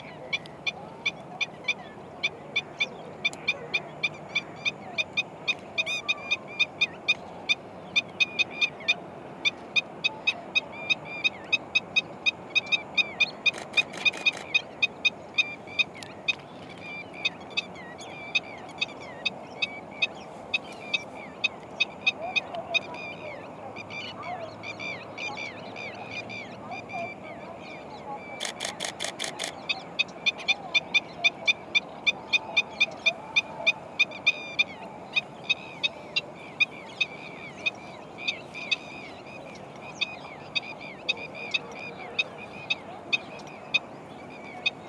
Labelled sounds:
Black-winged Stilt (Himantopus himantopus)
- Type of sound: alarm call
- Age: adult
- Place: Hanchinal, Bijapur, Karnataka, India
- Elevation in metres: 550
- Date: 2019-12-31 08:00